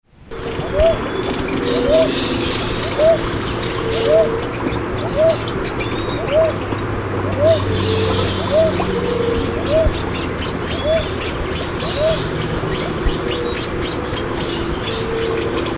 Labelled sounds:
Ecuadorian Ground Dove (Columbina buckleyi)
- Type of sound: song
- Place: Guayas: Cerro Blanco, Ecuador
- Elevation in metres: 50
- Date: 1992-07-25 17:23